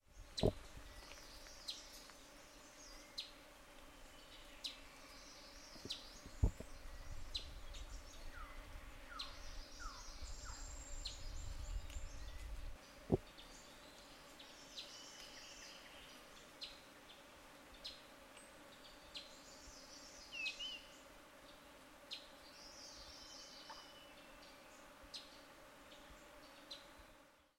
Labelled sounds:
Martens's Warbler (Phylloscopus omeiensis)
- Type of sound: call
- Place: track to Yay Ayekan reservoir, near Kalaw, Myanmar
- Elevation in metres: 1400
- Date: 2016-04-04 08:30
- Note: Two or three birds, calling softly but distinctly in understory above stream